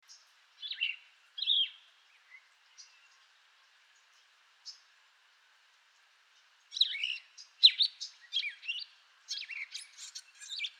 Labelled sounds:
Plumbeous Vireo (Vireo plumbeus)
- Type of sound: song
- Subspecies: plumbeus
- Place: Portal, Arizona, United States
- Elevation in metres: 1400
- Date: 2022-11-02 09:48